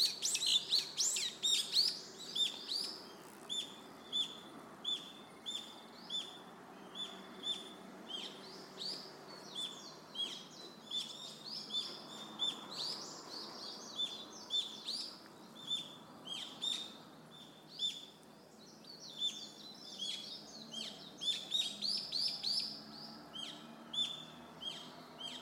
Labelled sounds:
Brown-eared Bulbul (Hypsipetes amaurotis)